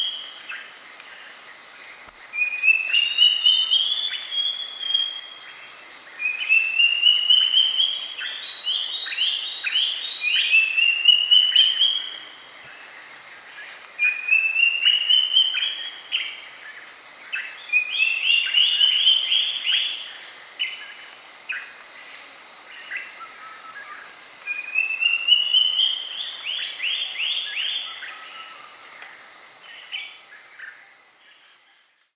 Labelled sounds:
Square-tailed Drongo-Cuckoo (Surniculus lugubris)
- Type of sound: song